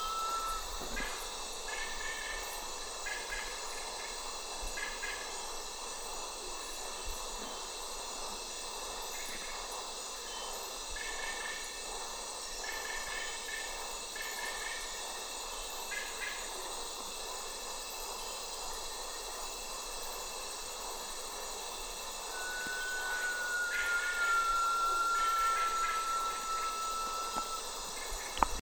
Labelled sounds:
White-winged Potoo (Nyctibius leucopterus)
- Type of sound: song